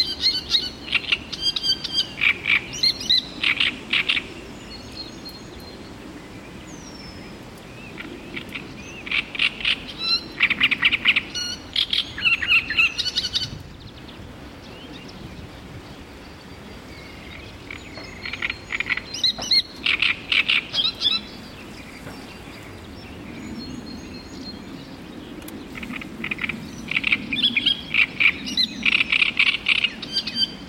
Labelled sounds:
Great Reed Warbler (Acrocephalus arundinaceus)
- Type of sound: song